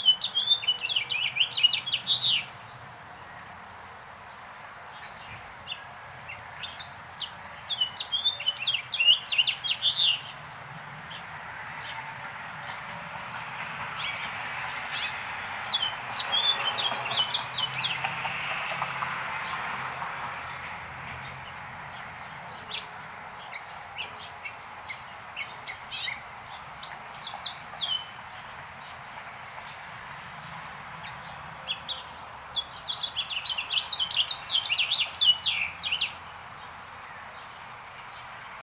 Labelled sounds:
House Finch (Haemorhous mexicanus)
- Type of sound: song